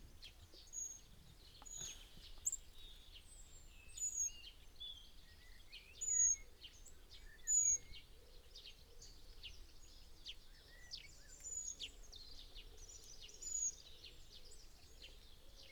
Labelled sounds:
Eurasian Treecreeper (Certhia familiaris)
- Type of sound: call